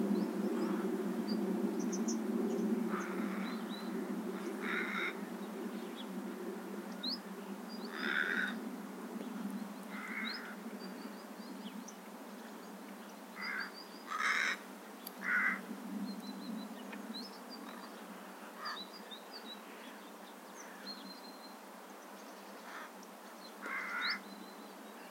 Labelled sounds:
Rook (Corvus frugilegus)
- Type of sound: call
- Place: Bobingen / Schwettinger -in Bayern, Germany
- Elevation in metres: 516
- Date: 2018-09-30